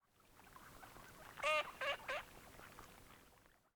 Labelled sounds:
Eurasian Teal (Anas crecca)
- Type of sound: call
- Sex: female
- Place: Gmina Krzywiń (near Krzywiń), Powiat kościański, Wielkopolskie, Poland
- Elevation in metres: 70
- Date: 2021-08-12 00:15